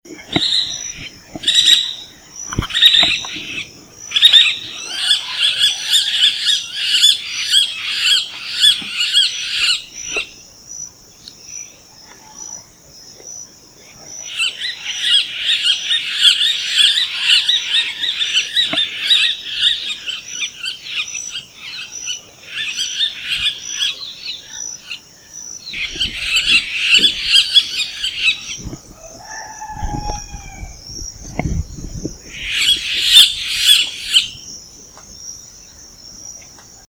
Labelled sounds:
Yellow-fronted Woodpecker (Melanerpes flavifrons)
- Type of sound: alarm call, song
- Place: Ubatuba, Ubatuba, São Paulo, Brazil
- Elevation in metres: 20
- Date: 2015-02-07 15:21